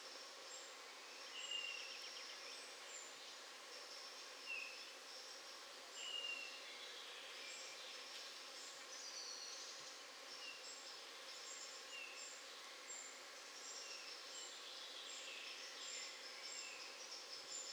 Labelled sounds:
Eurasian Bullfinch (Pyrrhula pyrrhula)
- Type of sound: call, long call
- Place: Forêt Domaniale de Rambouillet (near Gambaiseuil), Yvelines, Île-de-France, France
- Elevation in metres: 170
- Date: 2020-06-27 12:00